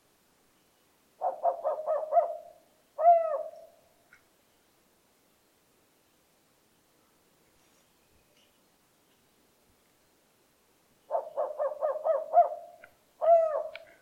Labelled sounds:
Rufous-banded Owl (Strix albitarsis)
- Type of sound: song
- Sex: male
- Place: Yanayacu Biol. Stat., Cosanga, Provincia de Napo, Ecuador
- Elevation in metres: 2100
- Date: 2009-11-26 03:30